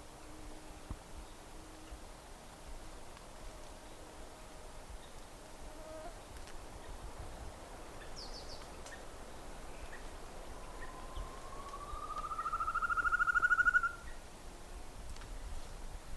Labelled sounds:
Rufous-tailed Antthrush (Chamaeza ruficauda)
- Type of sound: Song